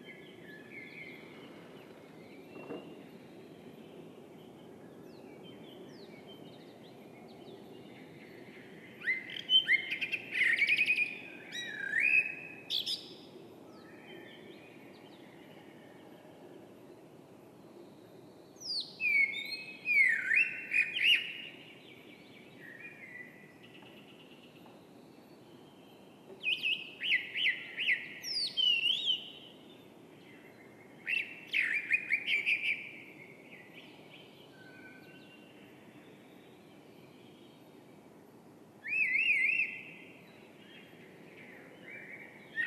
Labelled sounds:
Chinese Blackbird (Turdus mandarinus)